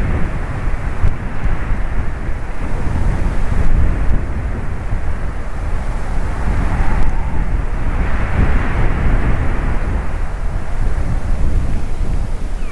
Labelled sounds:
Tawny Owl (Strix aluco)